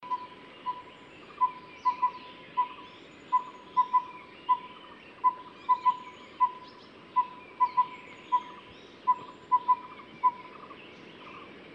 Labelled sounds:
Collared Owlet (Taenioptynx brodiei)
- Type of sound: song
- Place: Kaeng Krachan National Park, Panoenthung Campsite, Km 30-32, Phetchaburi, Thailand
- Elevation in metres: 950
- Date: 2015-02-02 13:30